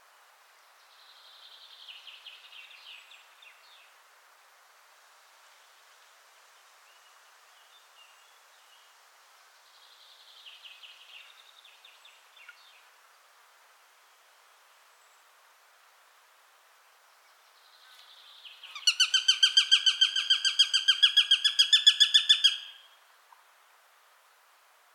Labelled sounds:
Eurasian Sparrowhawk (Accipiter nisus)
- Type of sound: alarm call